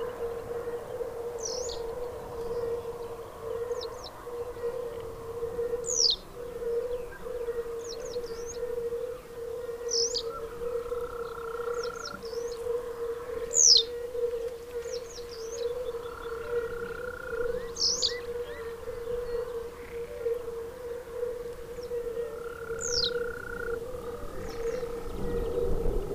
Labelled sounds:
Western Yellow Wagtail (Motacilla flava)
- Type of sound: song